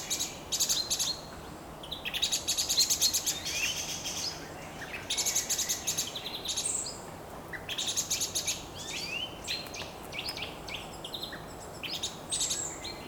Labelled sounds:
Song Thrush (Turdus philomelos)
- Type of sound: alarm call